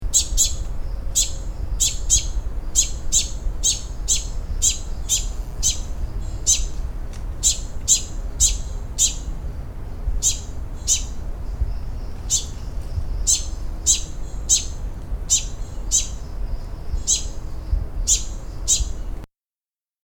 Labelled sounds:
Magnolia Warbler (Setophaga magnolia)
- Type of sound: alarm call
- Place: Parque Yaguarundi, Mexico
- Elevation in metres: 20
- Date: 2011-01-30